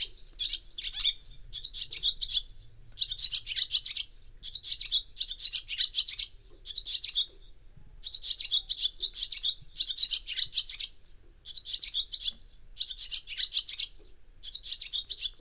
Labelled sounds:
Barn Swallow (Hirundo rustica)
- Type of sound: song
- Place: Ireland (near Ballyvoge), Cork, County Cork, Ireland
- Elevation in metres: 50
- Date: 2021-07-26 08:00